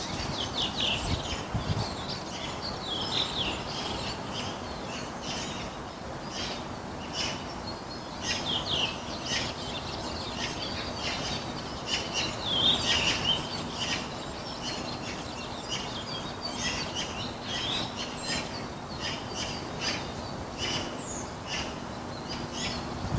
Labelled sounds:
Redwing (Turdus iliacus)
- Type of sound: call, song
- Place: Arrondissement de Lille (near Villeneuve-d'Ascq), Nord, Hauts-de-France, France
- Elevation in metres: 40
- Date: 2022-02-04 10:44
- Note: Normalized at -12 dB